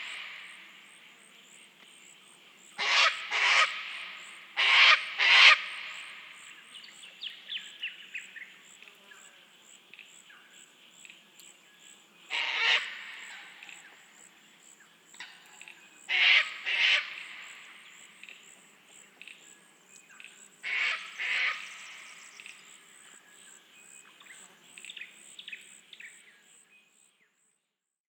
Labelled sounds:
Sulphur-crested Cockatoo (Cacatua galerita)
- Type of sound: call